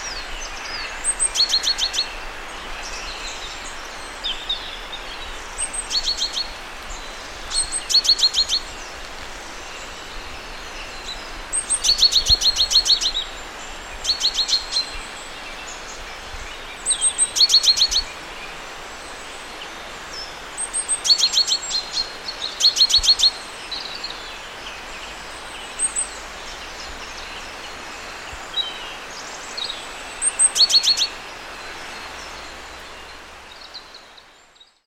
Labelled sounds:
Great Tit (Parus major)